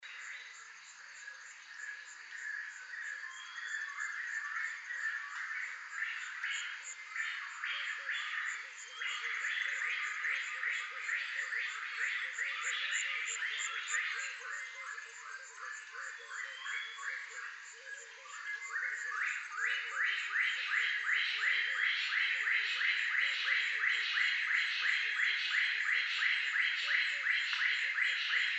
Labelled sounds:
Stone Partridge (Ptilopachus petrosus)
- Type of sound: song
- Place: Kunkilling Forest Reserve, Fulladu West, Central River, Gambia
- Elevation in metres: 10
- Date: 2018-06-23 07:00